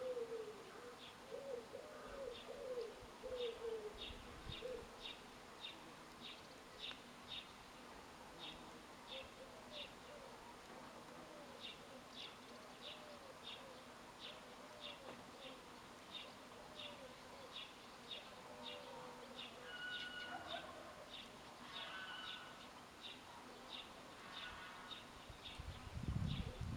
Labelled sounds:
Common Wood Pigeon (Columba palumbus)
- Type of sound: song